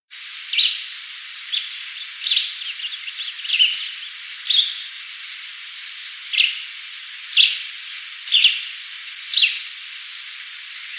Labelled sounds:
Yellow-green Vireo (Vireo flavoviridis)
- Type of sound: song
- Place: Palo Verde Ecological Reserve, Blythe, Riverside County, California, United States
- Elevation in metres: 90
- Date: 2015-08-06 09:30